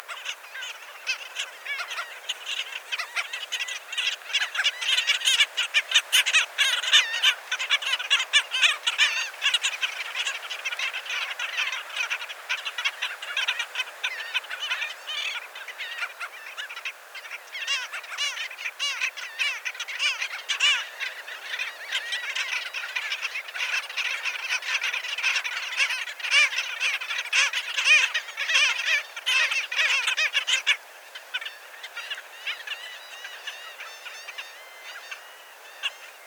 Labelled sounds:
Black Skimmer (Rynchops niger)
- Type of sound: alarm call, call, flight call
- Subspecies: niger
- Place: El Islote, Mexico
- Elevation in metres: 0
- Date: 2020-06-05 07:00